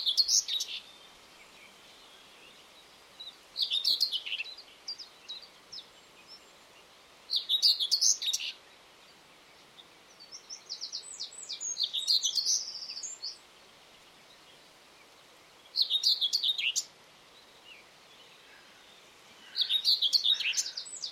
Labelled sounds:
Common Whitethroat (Curruca communis)
- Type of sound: song